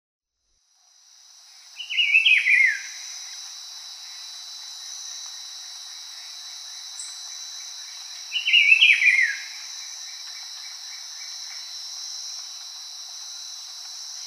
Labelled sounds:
Rufous-browed Peppershrike (Cyclarhis gujanensis)
- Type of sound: song
- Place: Piste Coralie - Roura, French Guiana
- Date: 2010-05-08 09:55